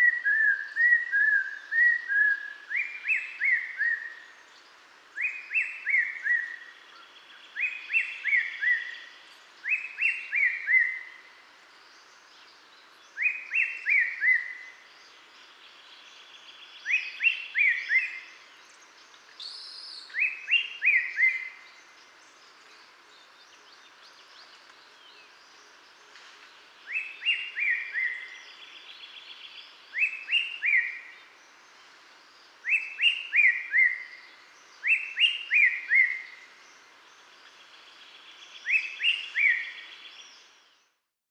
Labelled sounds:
Barred Long-tailed Cuckoo (Cercococcyx montanus)
- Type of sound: song